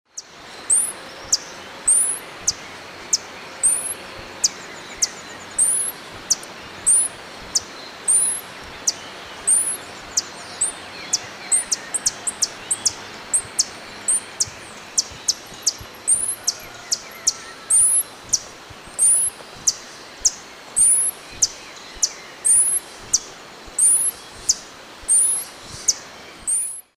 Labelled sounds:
Paradise Tanager (Tangara chilensis)
- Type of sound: dawn song
- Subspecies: chilensis
- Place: Napo: km 53 Loreto road, Ecuador
- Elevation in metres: 1150
- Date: 1997-01-22